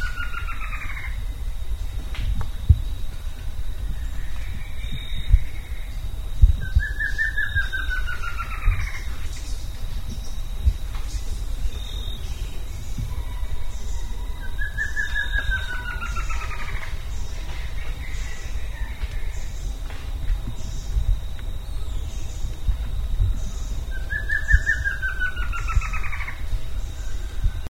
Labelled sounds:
Plain Antvireo (Dysithamnus mentalis)
- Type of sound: song